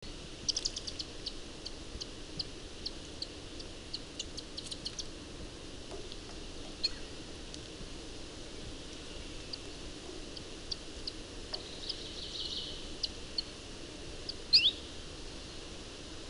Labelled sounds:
Common Chiffchaff (Phylloscopus collybita)
- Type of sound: call
- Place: Vihti, Helsinki, Uusimaa, Finland
- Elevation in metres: 90
- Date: 2011-05-22 07:00